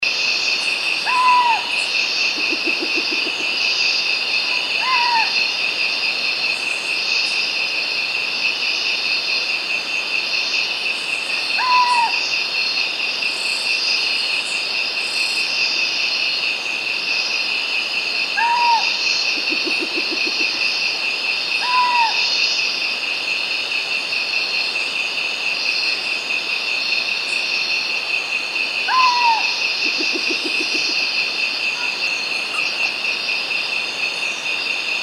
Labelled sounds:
Spectacled Owl (Pulsatrix perspicillata)
- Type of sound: call, song
- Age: adult, juvenile
- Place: Sucumbíos: Sianque, Sinangué, Lumbaqui, Gonzalo Pizarro, Ecuador
- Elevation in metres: 590
- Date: 1993-08-21 19:00